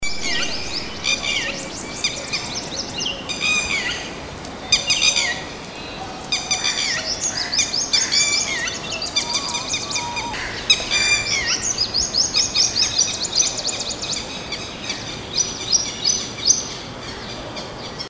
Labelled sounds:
Red-wattled Lapwing (Vanellus indicus)
- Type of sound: alarm call, call
- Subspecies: indicus
- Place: The Estate, Sultanpur, Delhi, India
- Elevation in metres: 200
- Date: 2011-03-12
- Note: Given while chasing a Shikra over the hotel